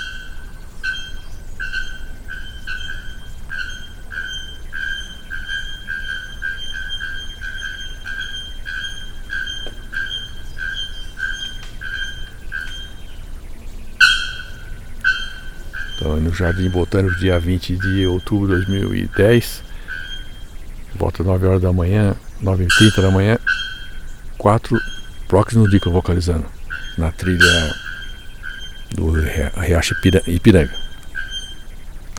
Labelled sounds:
Bare-throated Bellbird (Procnias nudicollis)
- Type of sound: call